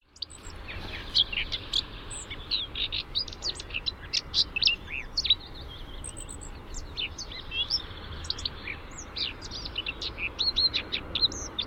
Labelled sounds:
Common Whitethroat (Curruca communis)
- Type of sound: song
- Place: Eerolanlahti, Jyväskylä, Central Finland, Finland
- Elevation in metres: 90
- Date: 2015-05-29 07:00